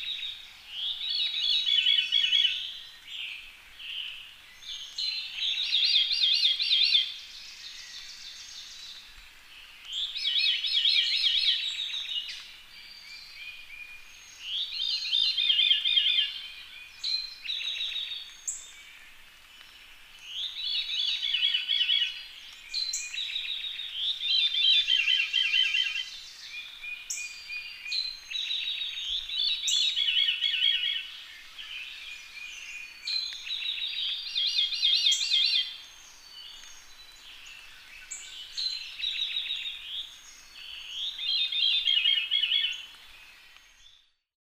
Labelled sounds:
Veery (Catharus fuscescens)
- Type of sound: song